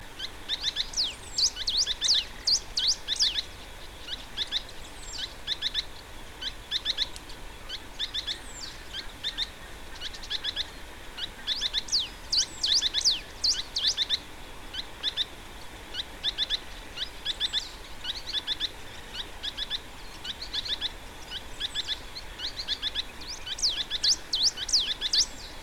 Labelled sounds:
Black-and-rufous Warbling Finch (Poospiza nigrorufa)
- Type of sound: song
- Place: Aparados da Serra, Rio Grande do Sul, Brazil
- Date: 2005-08-06 09:15
- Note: ID certainty 100%. (Archiv. tape 381 side B track 6 seq. B)